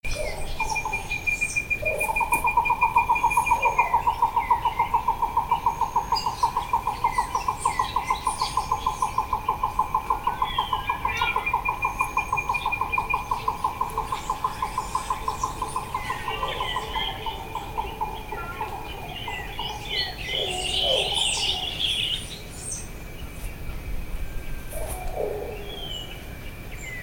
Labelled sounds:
Great Blue Turaco (Corythaeola cristata)
- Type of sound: song
- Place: Tiwai Island Wildlife Sanctuary, Sierra Leone
- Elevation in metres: 130
- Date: 2022-12-05 10:30